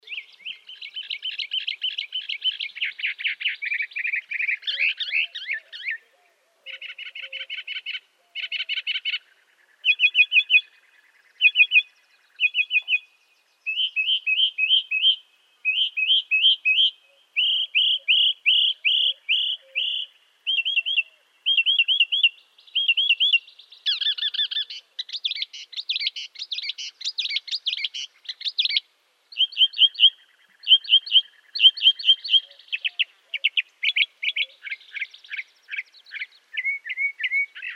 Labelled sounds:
Northern Mockingbird (Mimus polyglottos)
- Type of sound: song
- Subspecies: polyglottos
- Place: San Simon Cienega, Cochise County, Arizona, United States
- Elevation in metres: 1100
- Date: 2015-05-23 08:32
- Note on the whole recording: from three perches on top of tall mesquites, almost certainly one of the birds I recorded here earlier this month